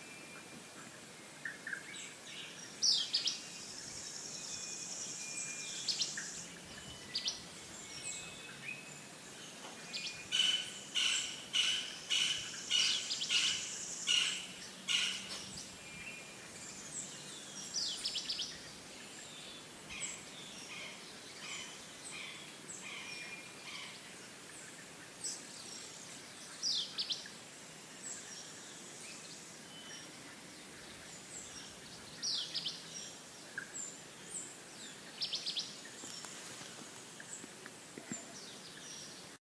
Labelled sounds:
Greater Antillean Elaenia (Elaenia fallax)